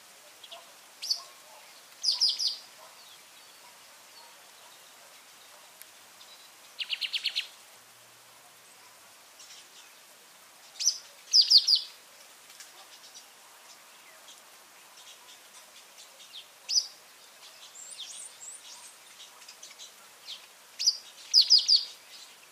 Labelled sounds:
Cape Wagtail (Motacilla capensis)
- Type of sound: song
- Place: Grahamstown, Western District, Eastern Cape, South Africa
- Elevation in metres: 600
- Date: 2017-08-15 09:00
- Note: Bird seen foraging on a lawn in a suburban garden in the early morning in dry conditions